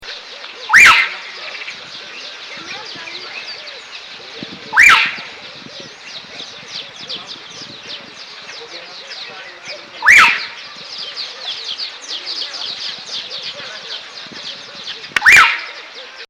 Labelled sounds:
Black-headed Gonolek (Laniarius erythrogaster)
- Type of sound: call, duet
- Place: Gashora, Bugesera, Rwanda
- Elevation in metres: 1340
- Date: 2010-04-22 18:18